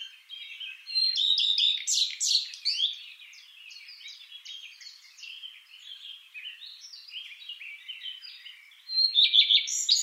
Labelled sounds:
Common Redstart (Phoenicurus phoenicurus)
- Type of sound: song